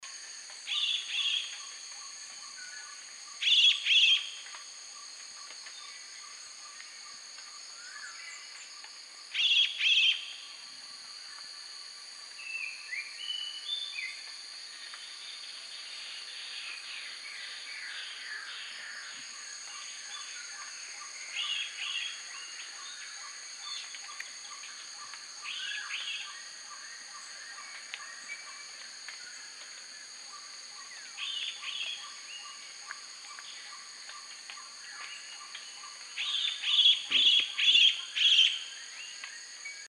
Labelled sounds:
Bar-bellied Cuckooshrike (Coracina striata)
- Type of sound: call, flight call
- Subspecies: simalurensis
- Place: Teupah Selatan, Kabupaten Simeulue, Aceh, Indonesia
- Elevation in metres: 60
- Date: 2019-08-31 07:02